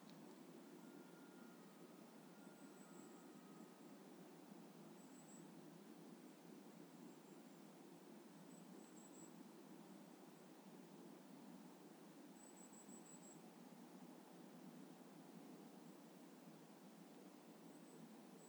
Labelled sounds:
Goldcrest (Regulus regulus)
- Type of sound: call
- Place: Bobingen / Schwettinger -in Bayern, Germany
- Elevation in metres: 516
- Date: 2020-10-31